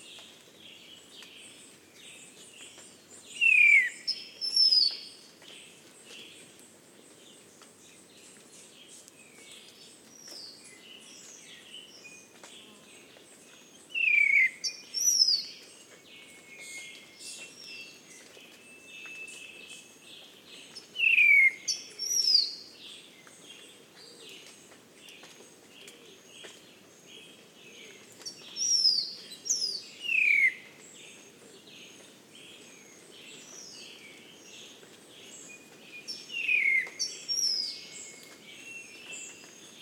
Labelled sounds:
Grey Trembler (Cinclocerthia gutturalis)
- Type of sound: song